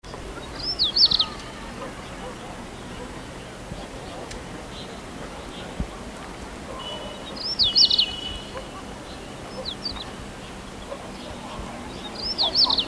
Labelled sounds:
Grey Bush Chat (Saxicola ferreus)
- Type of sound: song
- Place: Pine Crest Resort, Bhimtal, Uttarakhand, India
- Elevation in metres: 1500
- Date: 2011-02-28
- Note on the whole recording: Singing from an exposed perch below the hotel